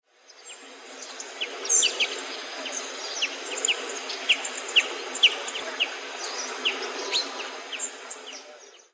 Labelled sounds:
Common Chaffinch (Fringilla coelebs)
- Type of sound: flight call
- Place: Linosa, Sicilia, Italy
- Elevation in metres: 40
- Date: 2014-10-28 11:00